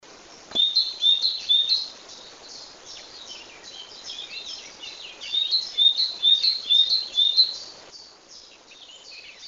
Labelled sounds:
Great Tit (Parus major)
- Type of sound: song
- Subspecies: major
- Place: Domaine du Rey, Lignairolles, France
- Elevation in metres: 225
- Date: 2008-05-17